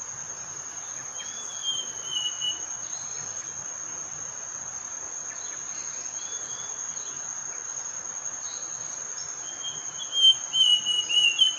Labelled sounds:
Blue-black Grosbeak (Cyanoloxia cyanoides)